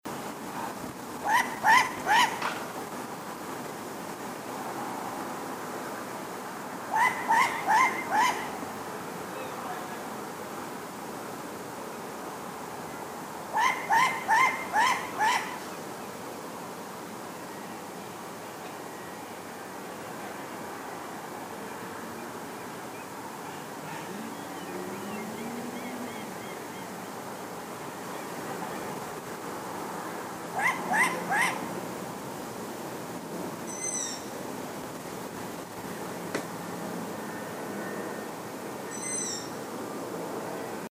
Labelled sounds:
Long-eared Owl (Asio otus)
- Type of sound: begging call, call
- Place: Castricum, Castricum, Noord-Holland, Netherlands
- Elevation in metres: 0
- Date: 2017-06-21 23:15